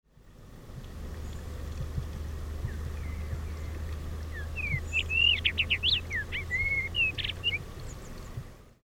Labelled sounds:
Common Rock Thrush (Monticola saxatilis)
- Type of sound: song
- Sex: male
- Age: adult
- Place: Aguaviva de la Vega, Soria, Castilla y León, Spain
- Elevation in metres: 950
- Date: 2020-07-20 08:30